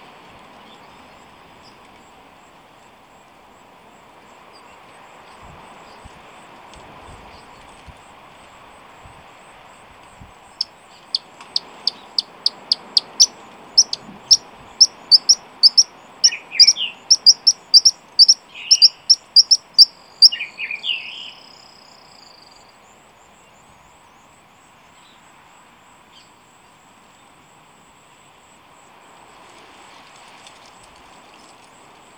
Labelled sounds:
Maracaibo Tody-Flycatcher (Todirostrum viridanum)